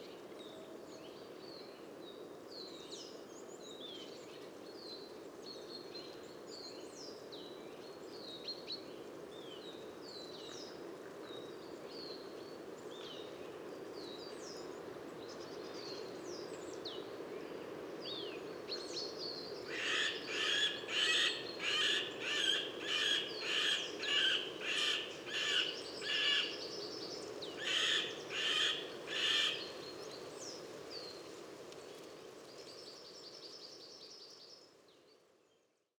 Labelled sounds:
Middle Spotted Woodpecker (Dendrocoptes medius)
- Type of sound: call